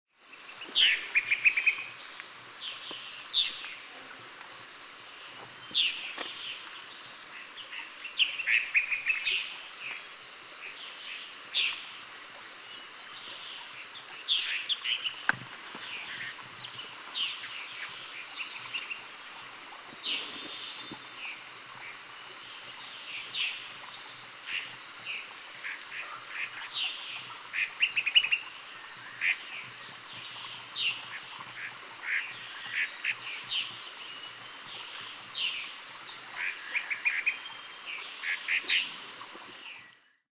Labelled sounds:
Flavescent Bulbul (Pycnonotus flavescens)
- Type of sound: call
- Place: Shilong - Cherrapunjee rd, Meghalaya, India
- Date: 2018-03-27 07:30